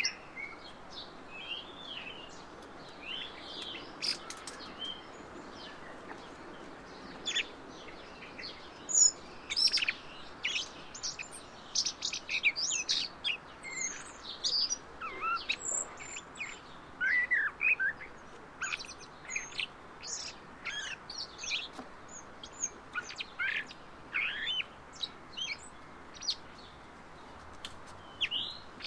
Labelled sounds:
Common Blackbird (Turdus merula)
- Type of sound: subsong